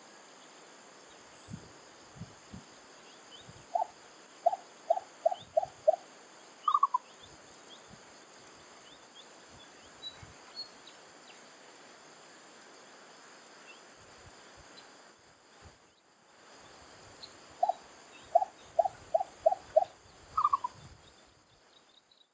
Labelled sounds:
Lesser Coucal (Centropus bengalensis)
- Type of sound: song